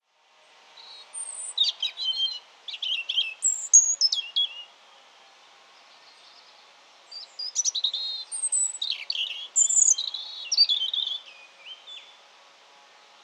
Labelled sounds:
European Robin (Erithacus rubecula)
- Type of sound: song
- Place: Cordes-sur-Ciel, Tarn, Occitanie, France
- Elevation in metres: 190
- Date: 2020-03-21 14:35